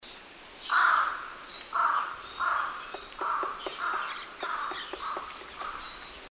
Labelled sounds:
Large-billed Crow (Corvus macrorhynchos)
- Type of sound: call
- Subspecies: tibetosinensis
- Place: Zhemgang, Bhutan
- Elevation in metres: 1900
- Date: 2012-11-11 12:30